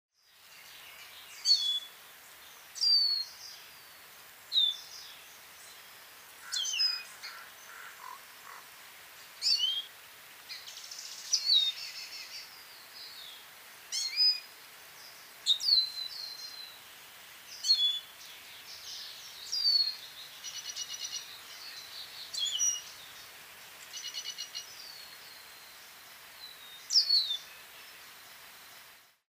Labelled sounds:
Lesser Goldfinch (Spinus psaltria)
- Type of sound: call
- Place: Hollenbeck Canyon Trail, Jamul, San Diego County, California, United States
- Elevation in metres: 240
- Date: 2012-03-21 13:15